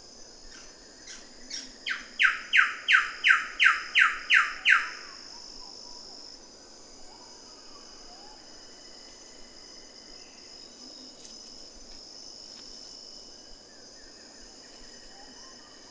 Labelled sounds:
Wilson's Bird-of-paradise (Diphyllodes respublica)
- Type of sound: song